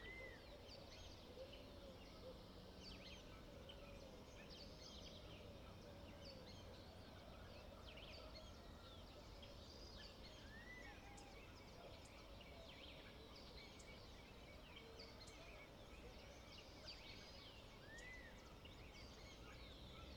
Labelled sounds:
Swainson's Flycatcher (Myiarchus swainsoni)